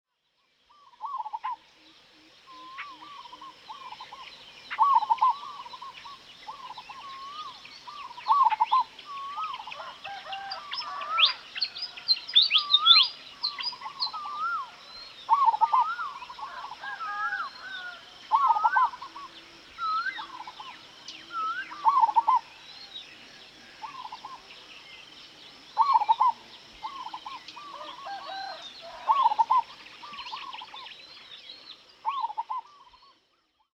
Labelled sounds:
Zebra Dove (Geopelia striata)
- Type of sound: song
- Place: Ang Trapeang Thmaw, Cambodia
- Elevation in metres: 100